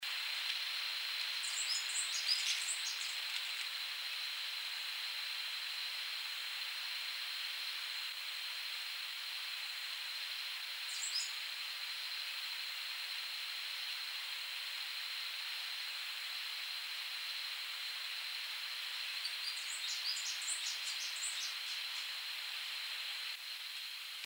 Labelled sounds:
Andean Emerald (Uranomitra franciae)
- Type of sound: Song
- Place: Reserva Cachalu (Quebrada Cascada), Vereda Rio Negro, Encino, Santander, Colombia
- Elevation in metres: 2050
- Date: 2000-10-15 16:37